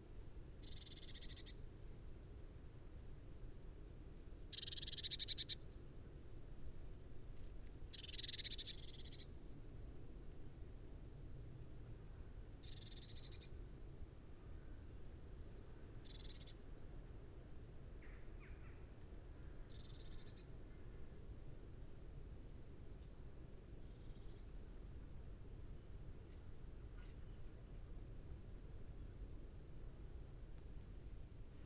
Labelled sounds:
Eurasian Blue Tit (Cyanistes caeruleus)
- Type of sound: call